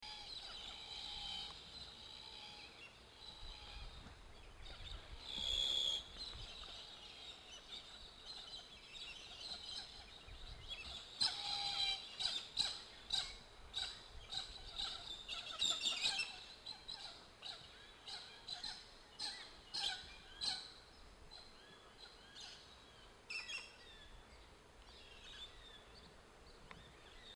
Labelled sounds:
Glossy Black Cockatoo (Calyptorhynchus lathami)
- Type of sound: call
- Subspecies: halmaturinus
- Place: American River, South Australia, Australia
- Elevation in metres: 20
- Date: 2014-01-23 10:00
- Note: A flock of birds calling in flight and perching in trees